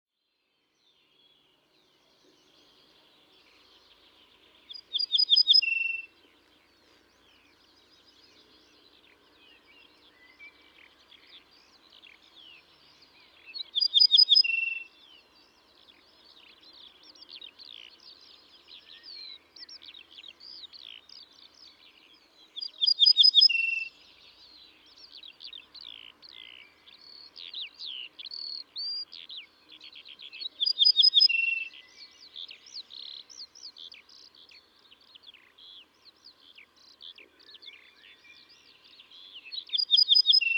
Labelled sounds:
Ortolan Bunting (Emberiza hortulana)
- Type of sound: song
- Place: Biebrza National Park, Poland
- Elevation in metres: 110
- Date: 2016-05-12 09:20